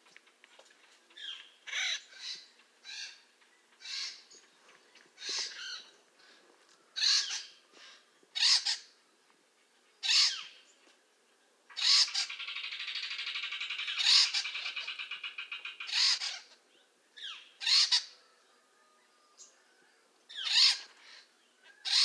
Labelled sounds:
Acorn Woodpecker (Melanerpes formicivorus)
- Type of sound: call